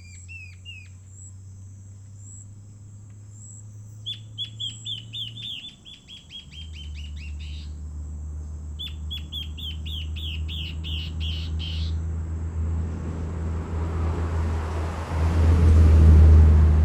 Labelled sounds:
Peruvian Warbling Antbird (Hypocnemis peruviana)
- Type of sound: song